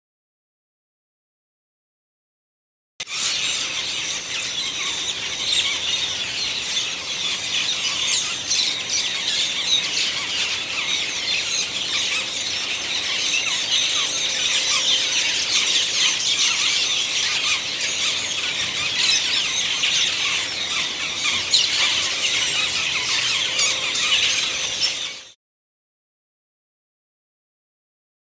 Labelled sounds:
Metallic Starling (Aplonis metallica)
- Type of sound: call
- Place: Cairns City, Esplanade, Australia
- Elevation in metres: 0
- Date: 2022-08-08 07:30